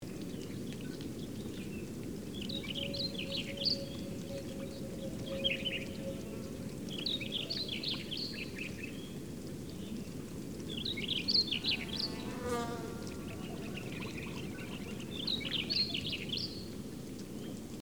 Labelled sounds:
Arabian Wheatear (Oenanthe lugentoides)
- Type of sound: song
- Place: Dhofar Governorate, Oman
- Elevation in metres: 80
- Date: 2018-11-14 07:00